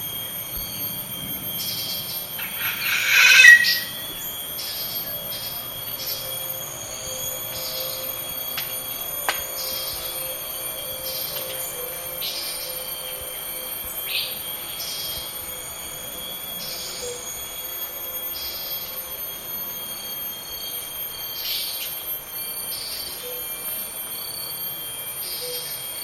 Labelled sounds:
Malayan Black Magpie (Platysmurus leucopterus)
- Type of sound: call, song
- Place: Taman Negara, Pahang, Malaysia
- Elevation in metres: 100
- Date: 2013-09-10 11:30
- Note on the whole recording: A pair of birds in understory foliage near the river, hence the boat in the background